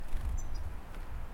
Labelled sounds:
European Goldfinch (Carduelis carduelis)
- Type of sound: call
- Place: Isle of Rum, Scotland, United Kingdom
- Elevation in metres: 10
- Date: 2021-01-31 10:59